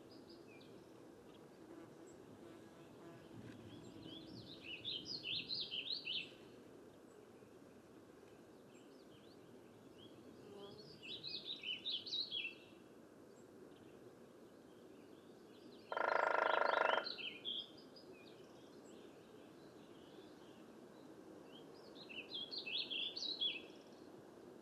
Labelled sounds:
Hairy Woodpecker (Leuconotopicus villosus)
- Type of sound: drumming